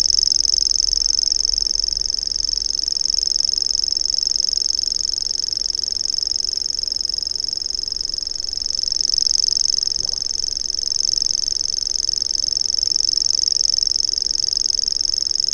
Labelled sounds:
Common Grasshopper Warbler (Locustella naevia)
- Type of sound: song